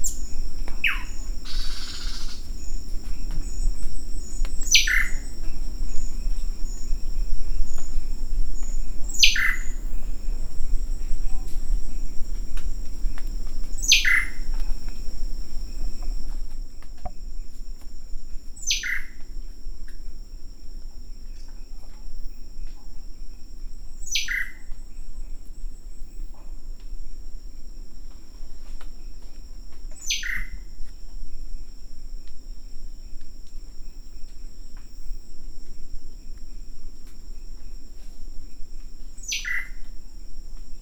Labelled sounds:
Bay Wren (Cantorchilus nigricapillus)